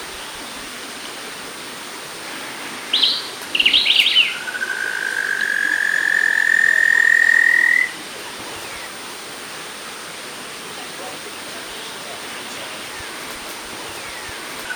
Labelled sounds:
Scaly-throated Honeyguide (Indicator variegatus)
- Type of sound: call
- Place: Port Alfred, Western District, Eastern Cape, South Africa
- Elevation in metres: 120
- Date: 2015-07-31 11:30
- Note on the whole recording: Advertising call given from an ritualistic call site in the canopy of indigenous forest